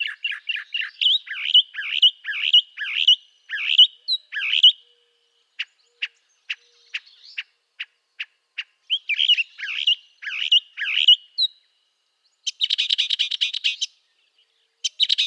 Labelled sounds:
Northern Mockingbird (Mimus polyglottos)